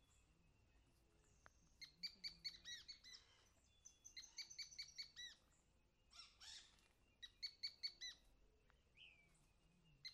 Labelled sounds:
Rusty-headed Spinetail (Synallaxis fuscorufa)
- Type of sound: song